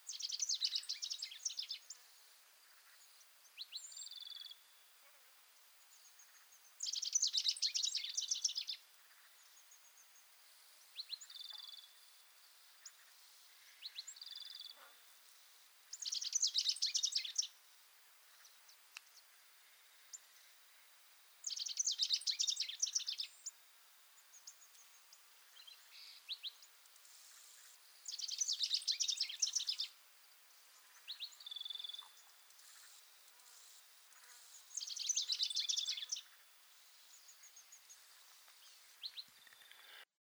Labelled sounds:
Rufous-crowned Sparrow (Aimophila ruficeps)
- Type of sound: song